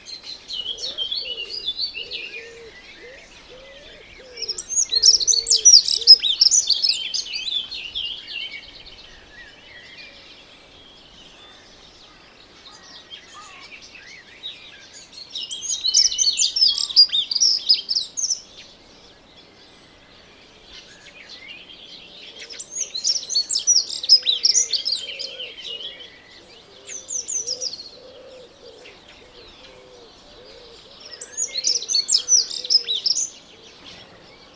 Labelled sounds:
Dunnock (Prunella modularis)
- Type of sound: song